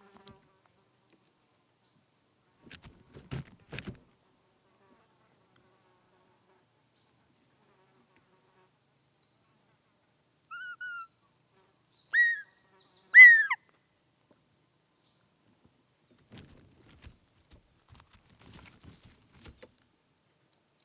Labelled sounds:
Common Buzzard (Buteo buteo)
- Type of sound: begging call
- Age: juvenile
- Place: Wark Forest, Northumberland, England, United Kingdom
- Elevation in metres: 220
- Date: 2000-07-01 07:30
- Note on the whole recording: adult lands on nest with food, juv flies in calling, adult leaves at 0:15, juv calls. age approx 7 weeks. very close, mic in nest